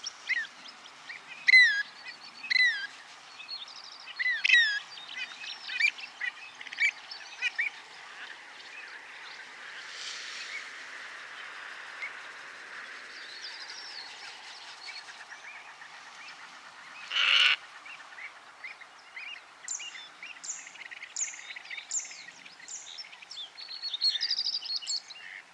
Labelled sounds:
Pied Avocet (Recurvirostra avosetta)
- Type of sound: alarm call
- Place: Arrondissement d'Arles (near Arles), Bouches-du-Rhône, Provence-Alpes-Côte d'Azur, France
- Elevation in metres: 0
- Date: 2023-03-31 08:30